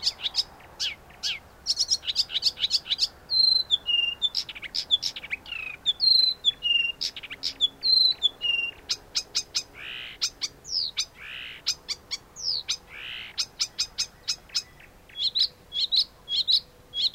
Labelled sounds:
Blyth's Reed Warbler (Acrocephalus dumetorum)
- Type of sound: song